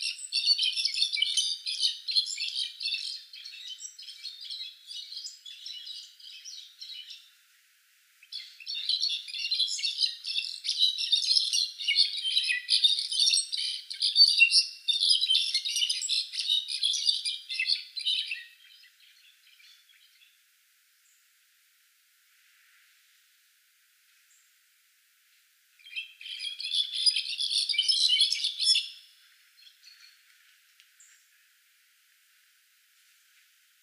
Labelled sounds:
Brown-backed Solitaire (Myadestes occidentalis)
- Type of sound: song